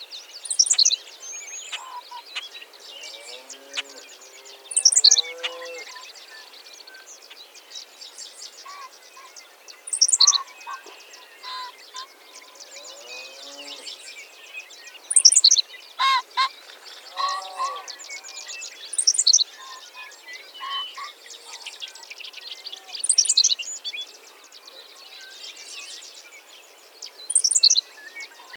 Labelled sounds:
Henslow's Sparrow (Centronyx henslowii)
- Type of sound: song